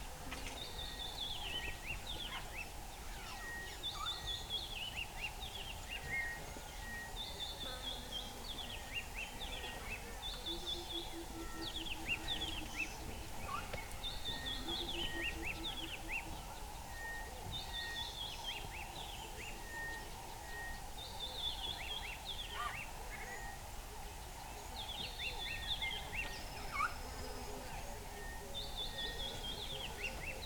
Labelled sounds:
Collared Palm Thrush (Cichladusa arquata)
- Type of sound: song